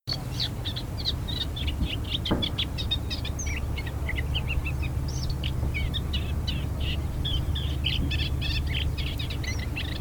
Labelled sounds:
Moustached Warbler (Acrocephalus melanopogon)
- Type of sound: song
- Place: Policoro, Matera, Basilicata, Italy
- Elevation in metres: 0
- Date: 2014-02-28 10:00